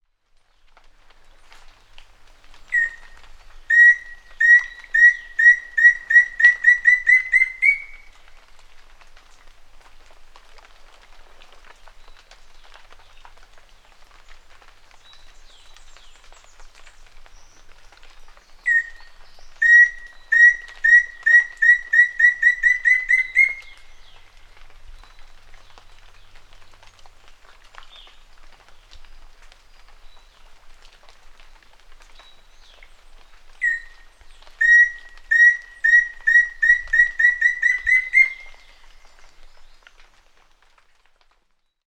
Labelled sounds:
Chestnut-naped Antpitta (Grallaria nuchalis)
- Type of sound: song
- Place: Alto de Ventanas, Colombia
- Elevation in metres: 2900